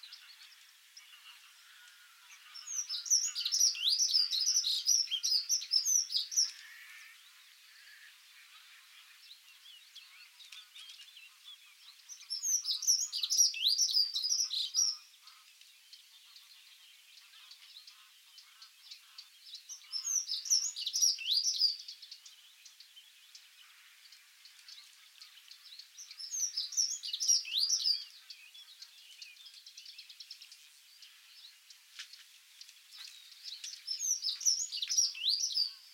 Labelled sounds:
Dunnock (Prunella modularis)
- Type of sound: song
- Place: Wetteraukreis (near Echzell), Darmstadt, Hessen, Germany
- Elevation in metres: 130
- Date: 2018-04-15 12:00